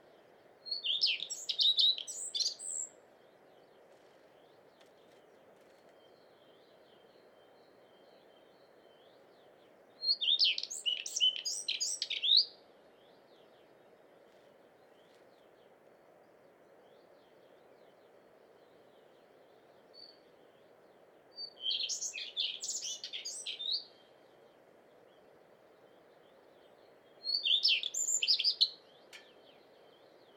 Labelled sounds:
Common Redstart (Phoenicurus phoenicurus)
- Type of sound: call, song
- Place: Ala Archa NP, Chuy Province, Kyrgyzstan
- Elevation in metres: 2500
- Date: 2015-05-18 6:00